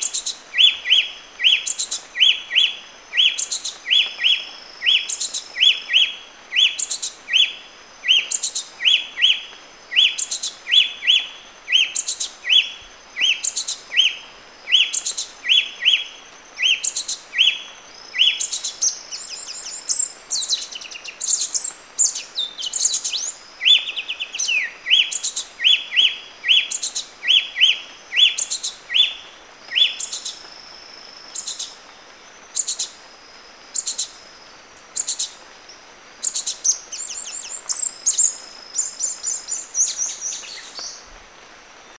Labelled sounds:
Ochre-breasted Tanager (Chlorothraupis stolzmanni)